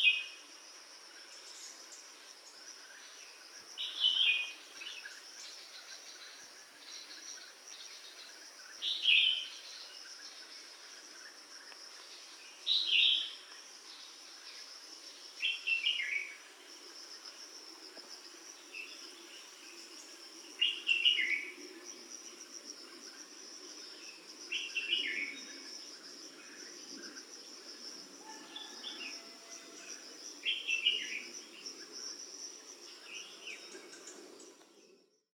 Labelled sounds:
Red-whiskered Bulbul (Pycnonotus jocosus)
- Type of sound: song